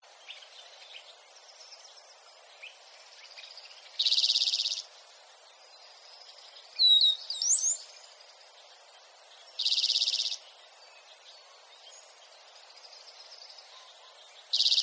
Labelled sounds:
Spotted Towhee (Pipilo maculatus)
- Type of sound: song
- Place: Yolo Bypass Wildlife Area, Yolo County, California, United States
- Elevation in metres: 10
- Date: 2020-04-25 09:00